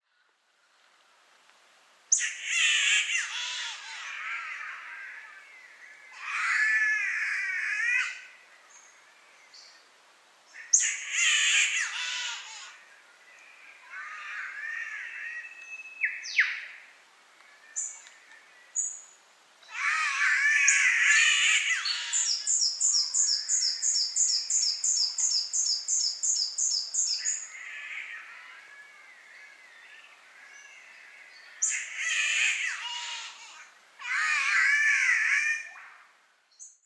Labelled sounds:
Green Catbird (Ailuroedus crassirostris)
- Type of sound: call
- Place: O'Reilly, Scenic Rim Regional, Queensland, Australia
- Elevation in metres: 600
- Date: 2023-08-18 07:00